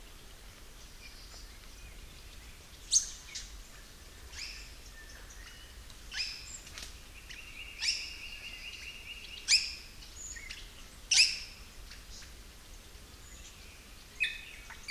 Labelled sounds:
Crimson Rosella (Platycercus elegans)
- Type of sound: call
- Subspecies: fleurieuensis
- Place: Deep Creek, Yankalilla, South Australia, Australia
- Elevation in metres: 190
- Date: 2021-10-31 07:00